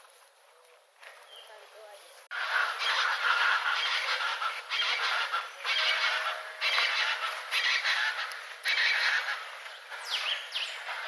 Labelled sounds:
Chaco Chachalaca (Ortalis canicollis)
- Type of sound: call